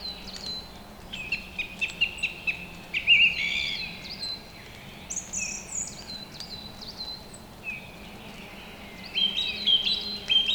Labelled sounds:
Song Thrush (Turdus philomelos)
- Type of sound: song